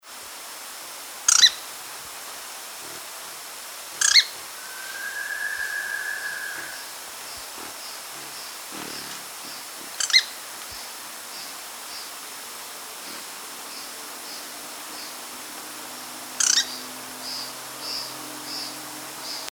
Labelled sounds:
Mouse-colored Tapaculo (Scytalopus speluncae)
- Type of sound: call
- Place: Itatiaia National Park. Agulhas Negras road, Brazil
- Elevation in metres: 2100
- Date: 1997-06-18 07:50